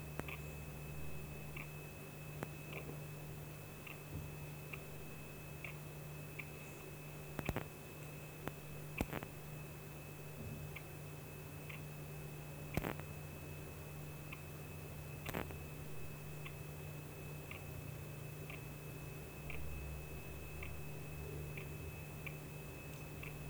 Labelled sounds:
Poecilimon inflatus